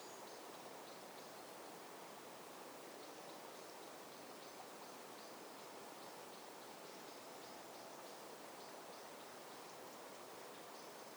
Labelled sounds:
Common Blackbird (Turdus merula)